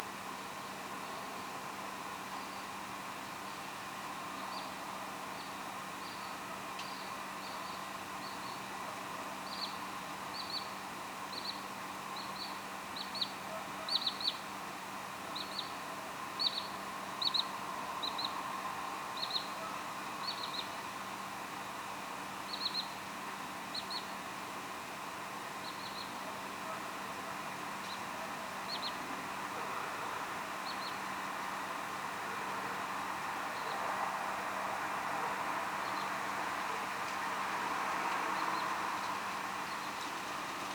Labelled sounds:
Wood Sandpiper (Tringa glareola)
- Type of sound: nocturnal flight call
- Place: Skanörs södra stadspark, Vellinge Municipality, Skåne län, Sweden
- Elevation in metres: 0
- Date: 2020-08-26 22:10